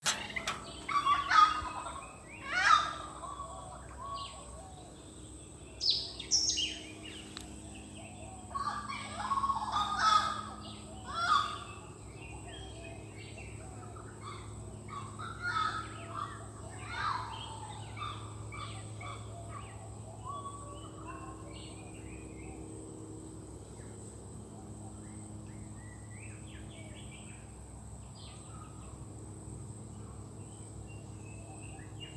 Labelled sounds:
Orange-footed Scrubfowl (Megapodius reinwardt)
- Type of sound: call
- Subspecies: tumulus
- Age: adult
- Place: Moth Block (Casuarina Coastal Reserve Land Care Group) (near Tiwi), Darwin Municipality, Northern Territory, Australia
- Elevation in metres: 10
- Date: 2022-03-08 07:56
- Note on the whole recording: territorial calling from at least 3 pairs